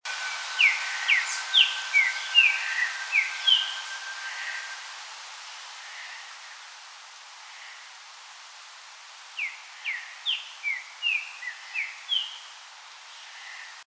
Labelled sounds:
Green-winged Saltator (Saltator similis)
- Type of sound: song
- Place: Itatiaia National Park, Três Picos trail, Itatiaia, Rio de Janeiro, Brazil
- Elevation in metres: 1200
- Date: 1999-10-14 00:00